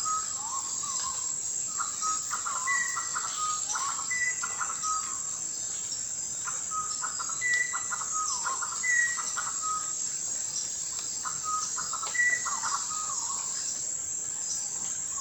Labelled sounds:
Song Wren (Cyphorhinus phaeocephalus)
- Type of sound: song